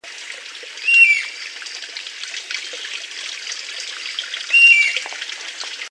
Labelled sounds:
Silver-breasted Broadbill (Serilophus lunatus)
- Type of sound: song
- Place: Bach Ma, Vietnam
- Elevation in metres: 1100
- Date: 2009-03-06